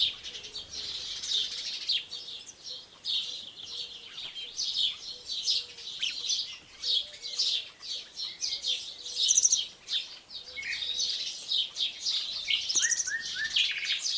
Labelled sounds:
House Sparrow (Passer domesticus)